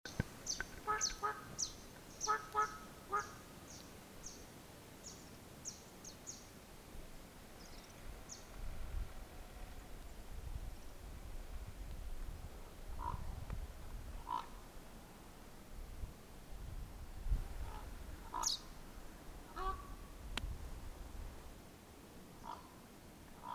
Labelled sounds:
Berthelot's Pipit (Anthus berthelotii)
- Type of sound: call
- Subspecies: berthelotii
- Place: Comarca Centro (near Artenara), Las Palmas, Canarias, Spain
- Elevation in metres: 1300
- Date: 2015-11-07 13:00
- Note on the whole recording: Raven C. c. tingitanus in the background